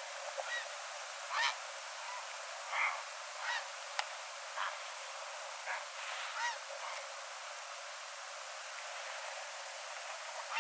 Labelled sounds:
Grey Heron (Ardea cinerea)